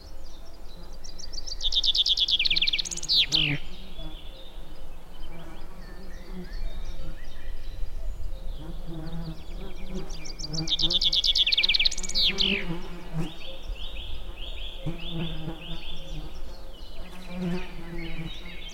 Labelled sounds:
Common Chaffinch (Fringilla coelebs)
- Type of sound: song